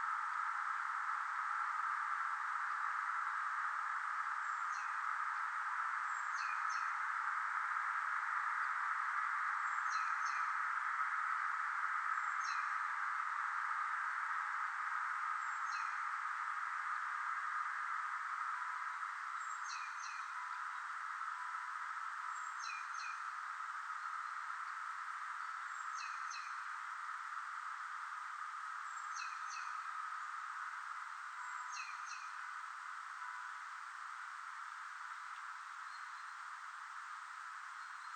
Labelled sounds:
Great Tit (Parus major)
- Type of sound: call